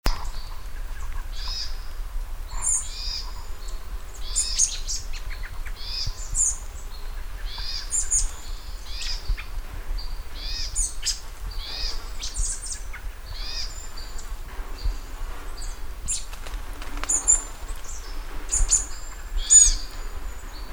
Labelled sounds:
American Robin (Turdus migratorius)
- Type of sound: call
- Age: nestling
- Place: Caycuse campground, Cowichan Lake, Vancouver Island, BC, Canada
- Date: 2012-08-02 09:30